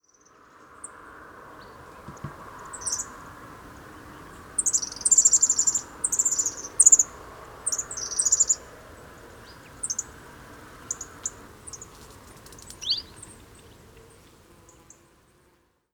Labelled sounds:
Cirl Bunting (Emberiza cirlus)
- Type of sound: alarm call
- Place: Avesa, Verona, Veneto, Italy
- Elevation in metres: 100
- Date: 2015-10-04 11:30